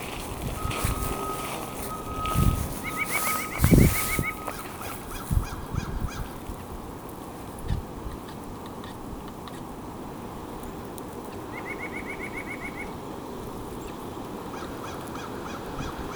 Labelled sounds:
White-breasted Nuthatch (Sitta carolinensis)
- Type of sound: call, song
- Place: Ottawa, Ottawa Division, Ontario, Canada
- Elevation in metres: 80
- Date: 2019-03-02 08:00